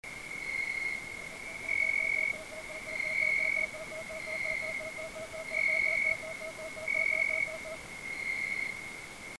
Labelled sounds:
Cloud-forest Screech Owl (Megascops marshalli)
- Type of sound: song
- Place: Apa Apa forest, ridgetop, Bolivia
- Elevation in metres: 2400
- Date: 2011-12-20
- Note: after whistled imitation of XC3429